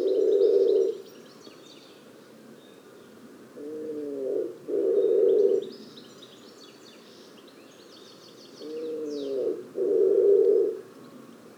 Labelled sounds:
Common Wood Pigeon (Columba palumbus)
- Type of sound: call